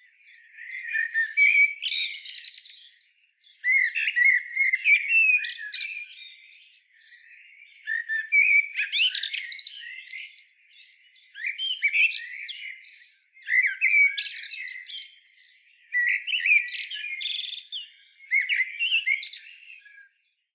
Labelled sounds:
Common Blackbird (Turdus merula)
- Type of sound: song